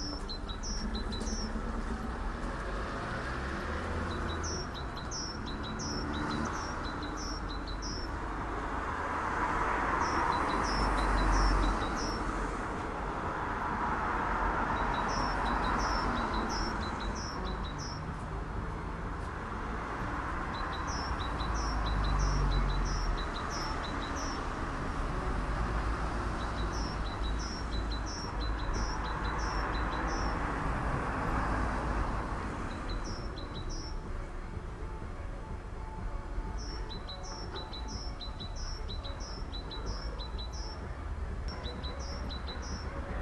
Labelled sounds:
Great Tit (Parus major)
- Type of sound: song